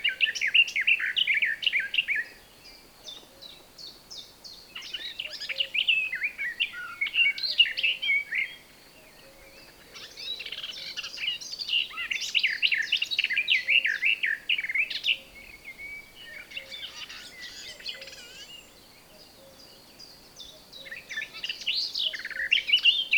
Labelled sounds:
Garden Warbler (Sylvia borin)
- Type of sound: song